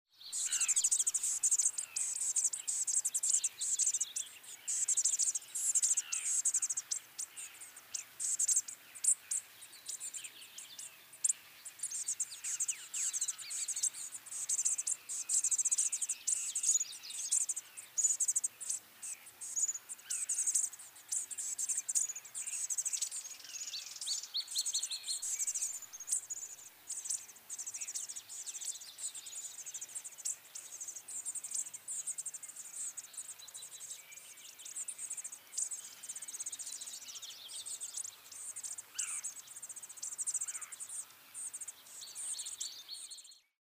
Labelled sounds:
American Bushtit (Psaltriparus minimus)
- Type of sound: call
- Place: Otay Lakes, San Diego Co., California, United States
- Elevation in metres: 140
- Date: 2015-05-03 09:49
- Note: over 1/2 dozen moving through the chaparral